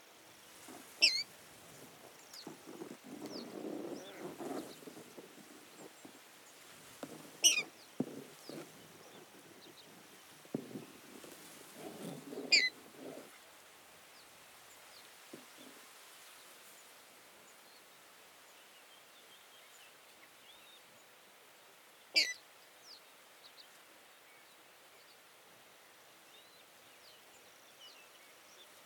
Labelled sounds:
Water Rail (Rallus aquaticus)
- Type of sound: alarm call